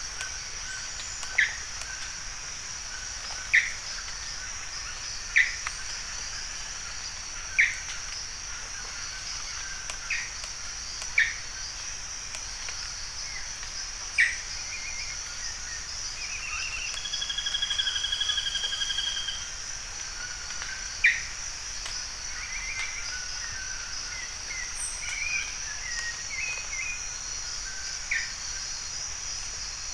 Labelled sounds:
Black-chested Tyrant (Taeniotriccus andrei)
- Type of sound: call